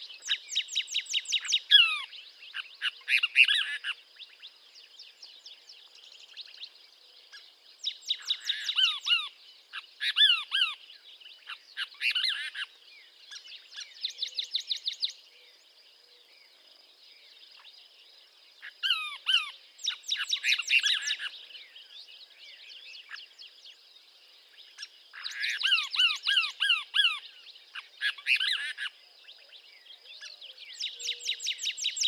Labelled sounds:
Cassin's Kingbird (Tyrannus vociferans)
- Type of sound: dawn song